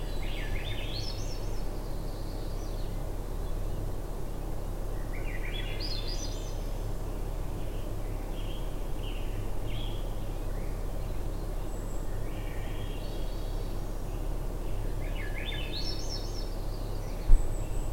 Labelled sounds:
Swainson's Thrush (Catharus ustulatus)
- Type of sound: song